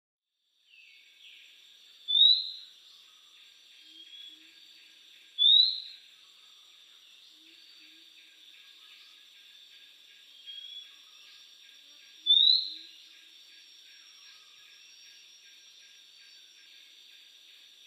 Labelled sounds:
Malayan Black-capped Babbler (Pellorneum nigrocapitatum)
- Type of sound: song
- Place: Kuala Terenggan area. Taman Negara, Pahang, Malaysia
- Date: 2014-06-03 11:30